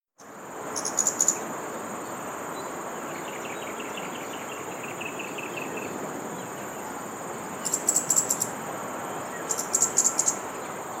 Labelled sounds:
Scarlet-backed Flowerpecker (Dicaeum cruentatum)
- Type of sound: call
- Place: Telok Blangah Hill Park, Singapore
- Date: 2018-02-23 11:41